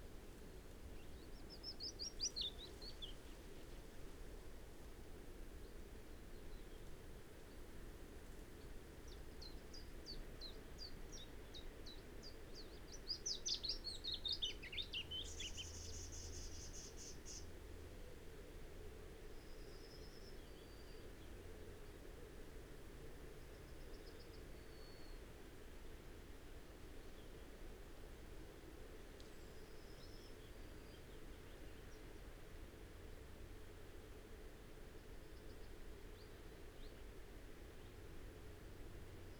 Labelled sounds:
Willow Warbler (Phylloscopus trochilus)